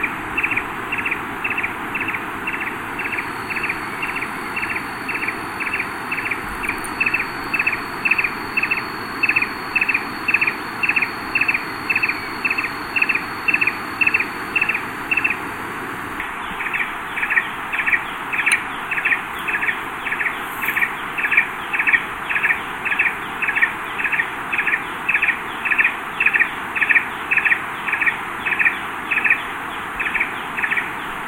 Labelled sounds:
Yellow-eared Barbet (Psilopogon australis)
- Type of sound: song
- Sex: male
- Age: adult
- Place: Carita, West Java, Indonesia
- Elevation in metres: 240
- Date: 2016-04-09 10:00